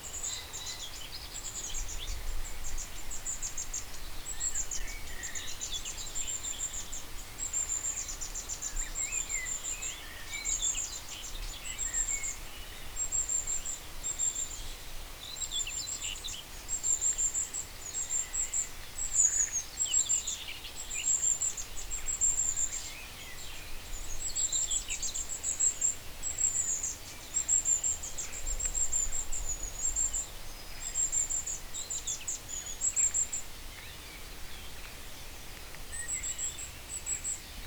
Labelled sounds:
Long-tailed Tit (Aegithalos caudatus)
- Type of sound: call